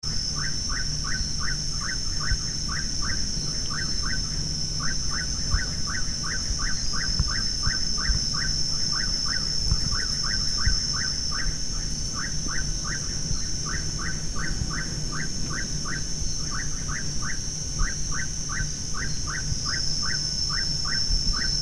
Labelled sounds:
Puerto Rican Nightjar (Antrostomus noctitherus)
- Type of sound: song
- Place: Bosque Estatal Guanica, Puerto Rico
- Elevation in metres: 150
- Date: 2012-03-29 19:00